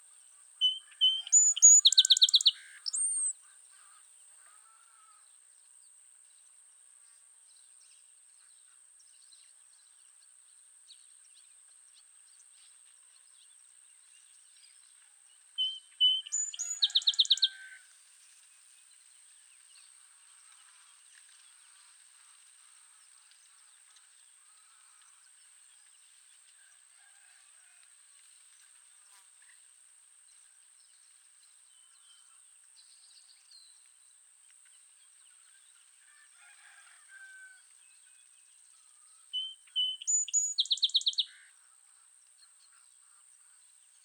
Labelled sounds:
Song Sparrow (Melospiza melodia)
- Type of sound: song
- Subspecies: mexicana
- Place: Parque Estatal Sierra Morelos, Toluca de Lerdo, Toluca, Estado de México, Mexico
- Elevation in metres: 2700
- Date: 2022-07-12 11:20